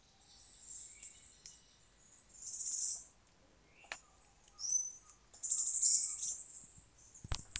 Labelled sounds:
Common Bush Tanager (Chlorospingus flavopectus)
- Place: El Corralito, Tenejapa, Chiapas, Mexico
- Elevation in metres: 2200
- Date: 2021-06-19 08:30